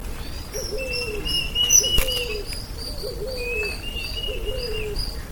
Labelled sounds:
Diederik Cuckoo (Chrysococcyx caprius)
- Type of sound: call
- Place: Robert's Camp, Lake Baringo, Kenya
- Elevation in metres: 970
- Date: 2010-09-10 10:16